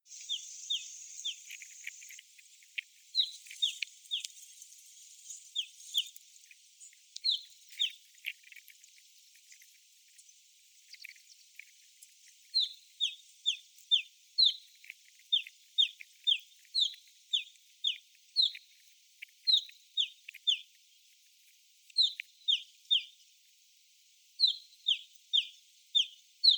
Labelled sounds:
Scarlet-chested Sunbird (Chalcomitra senegalensis)
- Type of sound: song
- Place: Pemba North, Ngezi Forest edge, Tanzania
- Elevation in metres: 40
- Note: Volume up, noise cut away, and high pass filter with Audacity